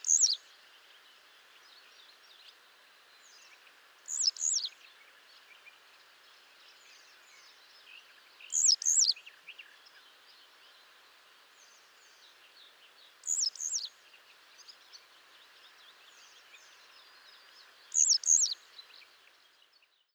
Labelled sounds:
Western Yellow Wagtail (Motacilla flava)
- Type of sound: song